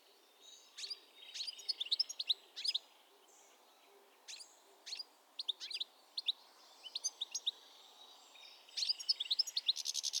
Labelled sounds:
European Goldfinch (Carduelis carduelis)
- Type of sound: call, song
- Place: Hjälstaviken, Enköping, Sweden
- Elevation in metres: 20
- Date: 2015-06-06 04:52
- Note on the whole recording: Song and calls from a single bird in the tree tops in the edge of the forest